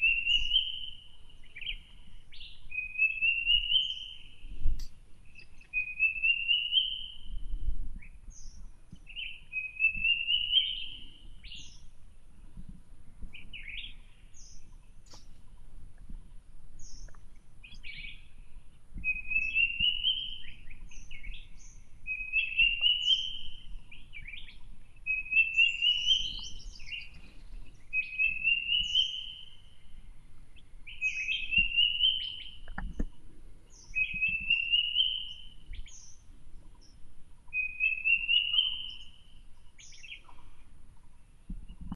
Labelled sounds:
Square-tailed Drongo-Cuckoo (Surniculus lugubris)
- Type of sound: song